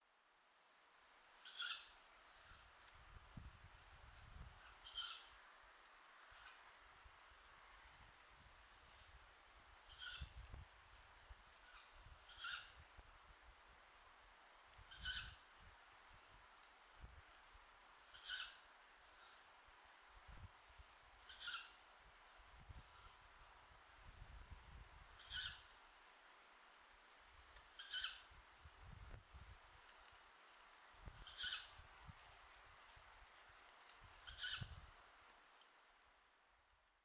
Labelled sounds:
Tawny Owl (Strix aluco)
- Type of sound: begging call
- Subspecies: aluco
- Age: juvenile
- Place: Bourdigny, Satigny, Genève, Switzerland
- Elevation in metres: 480
- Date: 2015-07-01 00:30